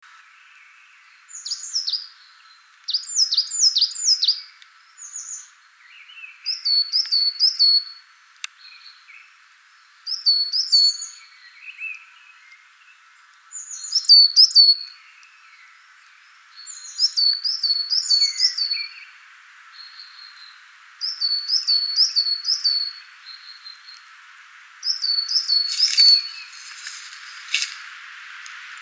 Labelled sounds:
Coal Tit (Periparus ater)
- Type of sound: call, song
- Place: Siebentischwald, Augsburg, Bavarian Swabia, Bavaria, Germany
- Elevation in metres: 500
- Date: 2017-03-05 10:00
- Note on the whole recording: "song & contact call" -- in mixed forest - habi: 'negrbun1' ...song: all....contact call e.g. at: 1:26+1:28+2:41-2:55